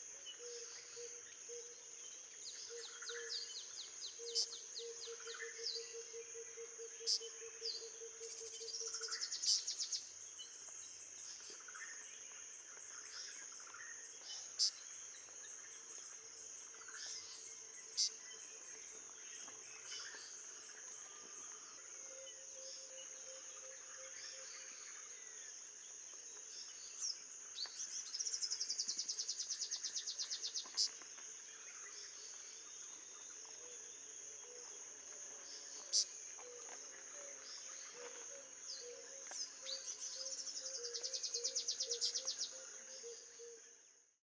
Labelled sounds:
Tawny-flanked Prinia (Prinia subflava)
- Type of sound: song